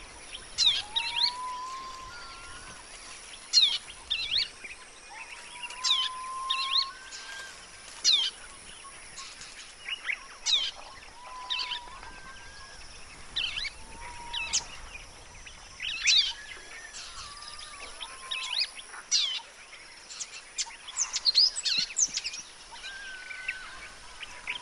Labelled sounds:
Green-headed Sunbird (Cyanomitra verticalis)
- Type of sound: call